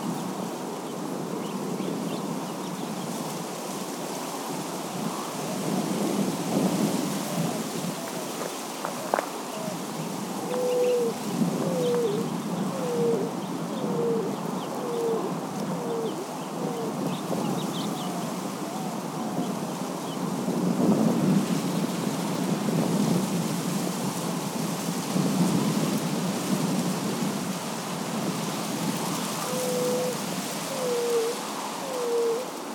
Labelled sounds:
Lesser Roadrunner (Geococcyx velox)
- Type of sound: song